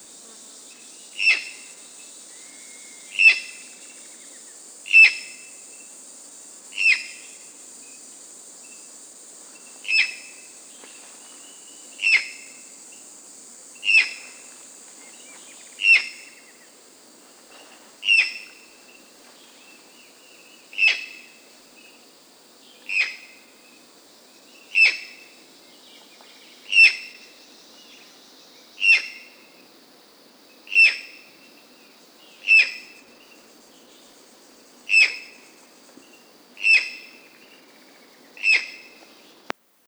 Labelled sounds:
Channel-billed Toucan (Ramphastos vitellinus)
- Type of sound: song